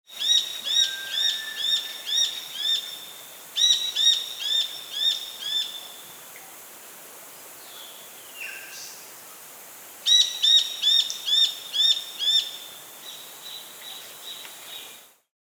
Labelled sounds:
Melanesian Kingfisher (Todiramphus tristrami)
- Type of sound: song
- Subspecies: alberti
- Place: Kunua, lower Aiope R, Autonomous Region of Bougainville, Papua New Guinea
- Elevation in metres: 30
- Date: 2019-10-14 09:15